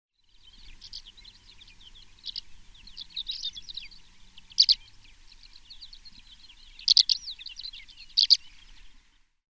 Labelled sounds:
Greater Short-toed Lark (Calandrella brachydactyla)
- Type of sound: call
- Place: Sogety Valley, Kazakhstan
- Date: 2023-05-19 07:40